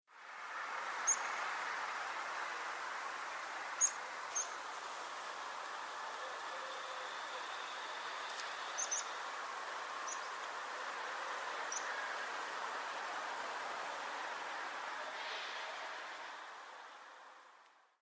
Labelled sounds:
Meadow Pipit (Anthus pratensis)
- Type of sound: call
- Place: Colina do Sagrado Coração de Jesus, São Vicente (near Braga), Braga, Braga, Portugal
- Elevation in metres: 240
- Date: 2020-01-24 14:56
- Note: Town noise